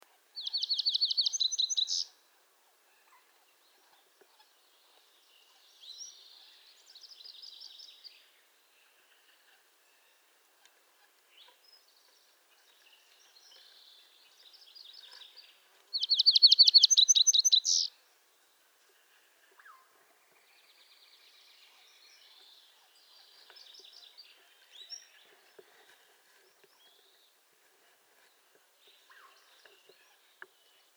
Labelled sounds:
Yellow-eyed Junco (Junco phaeonotus)
- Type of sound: song
- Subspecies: palliatus
- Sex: male
- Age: adult
- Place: Pinery Canyon, Chiricahua Mountains, Cochise County, Arizona, United States
- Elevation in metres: 2100
- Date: 2020-06-25 09:07
- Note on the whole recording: singing quietly from the ground, with tsip and tink calls from another adult that flew in near it, likely the mate; individual no 2 recorded here on this date